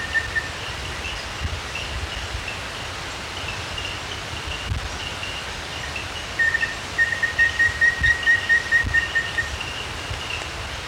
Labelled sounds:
Chestnut-naped Antpitta (Grallaria nuchalis)
- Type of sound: song